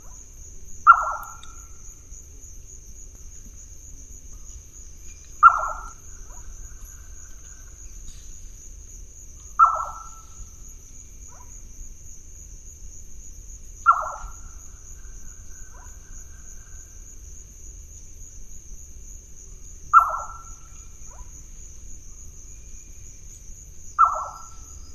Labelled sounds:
Jerdon's Nightjar (Caprimulgus atripennis)
- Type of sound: call
- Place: Khotigao, Uttara Kannada, Goa, India
- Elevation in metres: 110
- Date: 2009-03-08 19:50